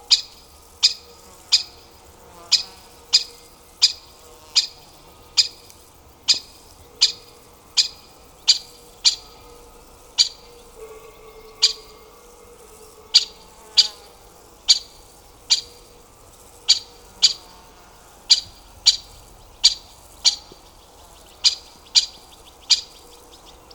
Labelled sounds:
Great Spotted Woodpecker (Dendrocopos major)
- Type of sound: call